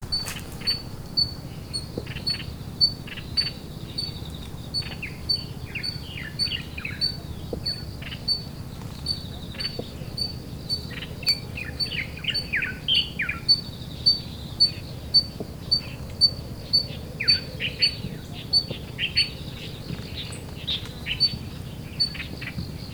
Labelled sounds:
Sakhalin Leaf Warbler (Phylloscopus borealoides)
- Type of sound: call
- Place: “ Near Cixi” Hangzhou Bay Wetlands Centre, China
- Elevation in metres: 5
- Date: 2010-10-08 12:00
- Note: Bird not seen. Calls of P. borealoides (Sakhalin Leaf Warbler) and differentiation from P. tenellipes not well documented